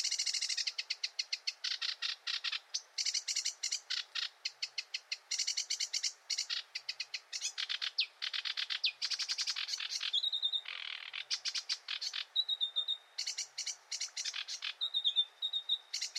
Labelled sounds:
Sedge Warbler (Acrocephalus schoenobaenus)
- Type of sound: song